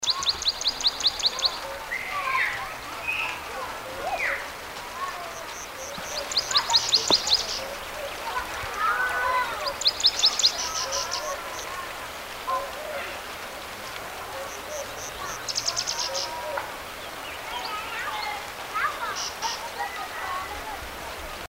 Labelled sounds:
Tawny-flanked Prinia (Prinia subflava)
- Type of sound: call, song
- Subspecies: melanorhyncha
- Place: Njotin agricultural fields 3, Njotin, Cameroon
- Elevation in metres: 2300
- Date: 2012-04-05
- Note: Aggressive song from two birds after playback of XC99666, which is Singing Cisticola, the buzzy call you can hear in the background is the Prinia